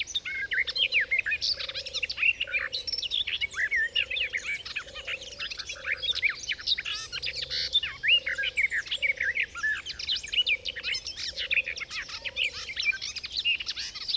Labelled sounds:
Garden Warbler (Sylvia borin)
- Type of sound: song